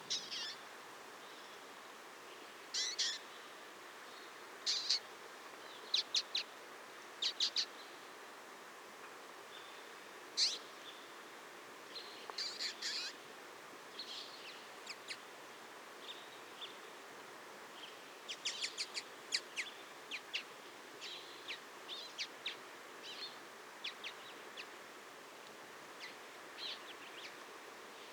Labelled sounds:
Twite (Linaria flavirostris)
- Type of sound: call, song, subsong
- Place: Chandmani, Khovd, Mongolia
- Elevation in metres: 3000
- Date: 2022-08-30 14:00